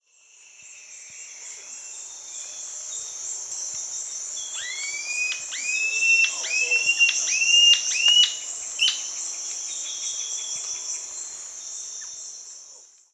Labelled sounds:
Blue-necked Jacamar (Galbula cyanicollis)
- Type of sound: call
- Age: adult
- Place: AM-354, Km 18, Careiro, Amazonas, Brazil
- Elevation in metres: 40
- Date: 2019-03-27 06:00